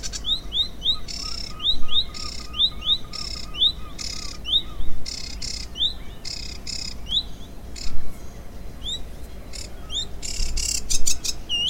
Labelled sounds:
Sedge Warbler (Acrocephalus schoenobaenus)
- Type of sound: song